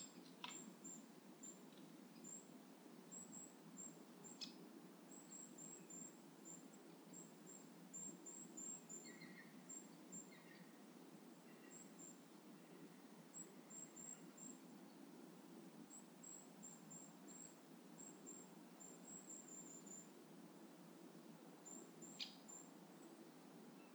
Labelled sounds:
Goldcrest (Regulus regulus)
- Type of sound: call